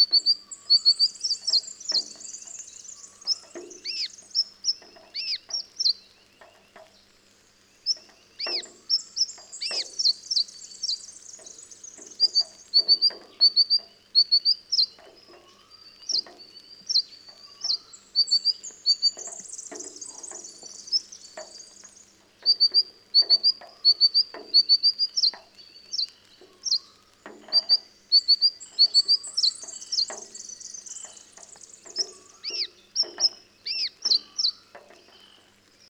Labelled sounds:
White-throated Honeyeater (Melithreptus albogularis)
- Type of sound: song